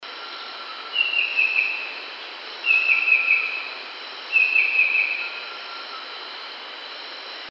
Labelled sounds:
Banded Bay Cuckoo (Cacomantis sonneratii)
- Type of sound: song
- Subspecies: fasciolatus
- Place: Kubah National Park, waterfall trail, Sarawak, Malaysia
- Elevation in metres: 340
- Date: 2014-02-17 11:17
- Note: Single song phrase, good quality recording [filtered out high pitched insect noise]